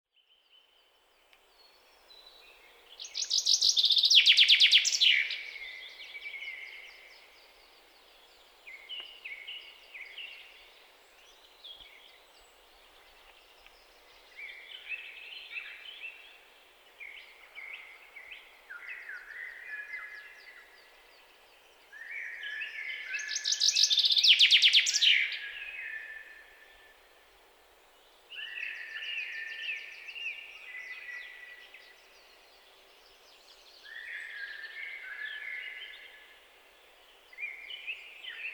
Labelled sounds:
Common Chaffinch (Fringilla coelebs)
- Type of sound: song
- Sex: male
- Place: Gmina Jednorożec (near Karolewo), makowski, mazowieckie, Poland
- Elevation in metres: 140
- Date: 2016-04-17 06:30
- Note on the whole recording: Same bird XC312828